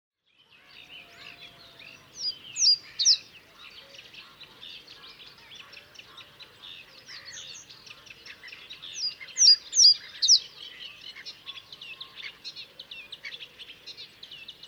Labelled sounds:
Common Reed Bunting (Emberiza schoeniclus)
- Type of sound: song
- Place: Mechelen, Antwerp, Flanders, Belgium
- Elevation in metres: 0
- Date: 2020-05-17 07:00